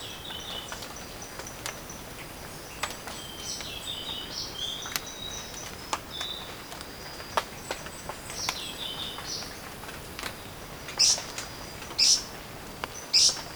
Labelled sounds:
White-whiskered Hermit (Phaethornis yaruqui)
- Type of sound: song